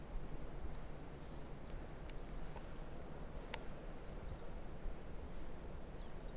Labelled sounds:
Dunnock (Prunella modularis)
- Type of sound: call
- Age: adult
- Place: Arrondissement de Brest (near Ushant), Finistere, Brittany, France
- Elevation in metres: 30
- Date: 2021-10-13 09:02